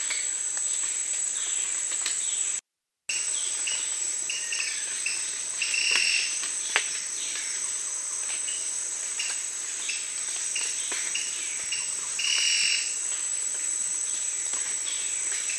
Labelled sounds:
Helmeted Pygmy Tyrant (Lophotriccus galeatus)